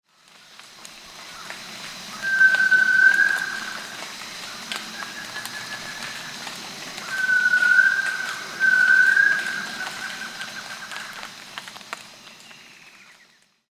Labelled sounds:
Variegated Tinamou (Crypturellus variegatus)
- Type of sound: canto
- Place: RPPN Estação Veracel, Porto Seguro-BA, Bahia, Brazil
- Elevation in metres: 80
- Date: 2017-06-29 07:35
- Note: habitat:Mata Atlântica - baixada; recorder:Sony PCM-M10; microphone:Sennheiser ME-066; volume setting:6.; weather:Ensolarado